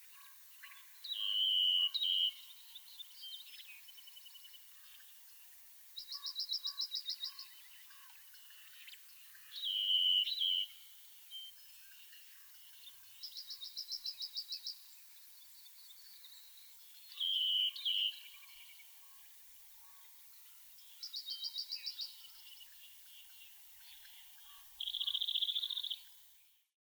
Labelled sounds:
Rock Wren (Salpinctes obsoletus)
- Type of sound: song